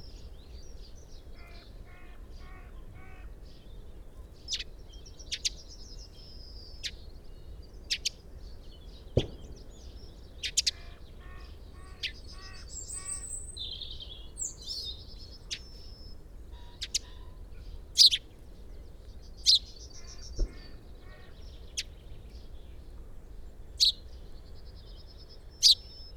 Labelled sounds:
Eurasian Tree Sparrow (Passer montanus)
- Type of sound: call